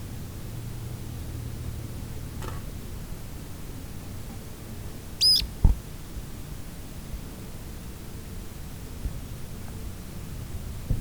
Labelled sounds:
Straight-billed Earthcreeper (Ochetorhynchus ruficaudus)
- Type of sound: call